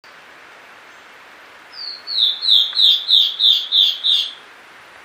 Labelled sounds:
Star-throated Antwren (Rhopias gularis)
- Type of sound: song
- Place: Vila residencial usina GPS Copel, Antonina, Paraná, Brazil
- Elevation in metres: 130
- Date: 2017-11-08 12:50